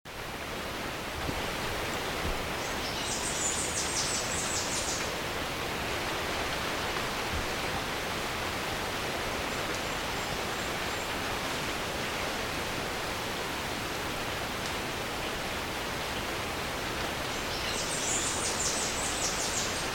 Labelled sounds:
Palm Tanager (Thraupis palmarum)
- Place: PNN Chiribiquete, cunaré- Amú, Colombia
- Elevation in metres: 350
- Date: 2001-01-02